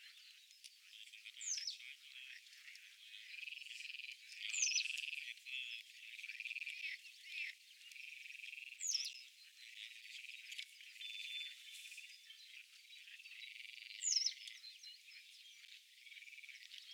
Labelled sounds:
Citrine Wagtail (Motacilla citreola)
- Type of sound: call